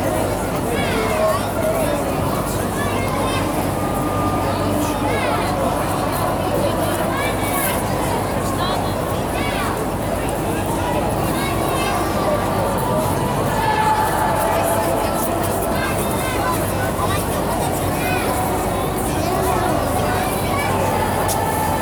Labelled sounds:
Silver Gull (Chroicocephalus novaehollandiae)
- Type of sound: call